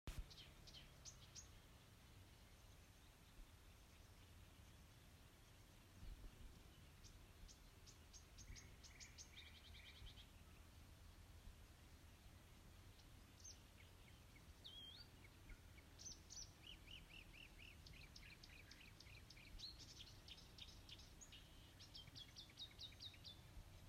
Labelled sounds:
Marsh Warbler (Acrocephalus palustris)
- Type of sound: song
- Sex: male
- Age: adult
- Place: Uppsala, Uppsala län, Sweden
- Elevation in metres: 20
- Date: 2020-06-12 00:20